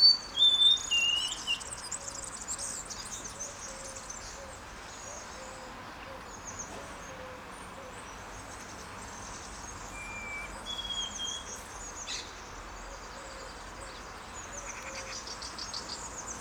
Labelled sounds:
White-throated Sparrow (Zonotrichia albicollis)
- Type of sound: song